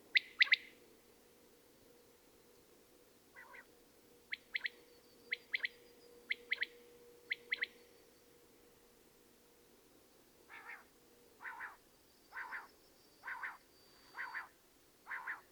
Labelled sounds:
Common Quail (Coturnix coturnix)